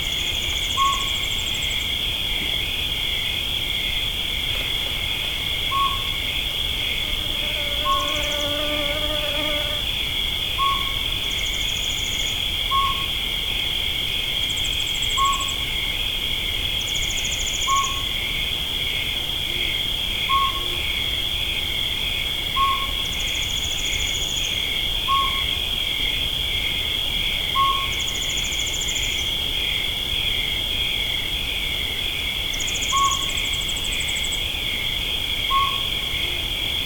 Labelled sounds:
Northern Pygmy Owl (Glaucidium californicum)